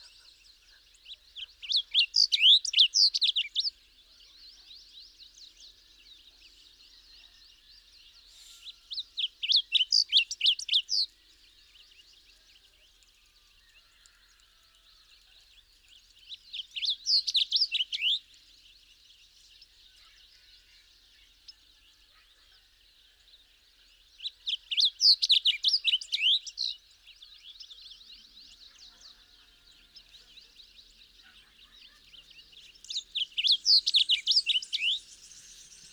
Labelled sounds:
Blue Grosbeak (Passerina caerulea)
- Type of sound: song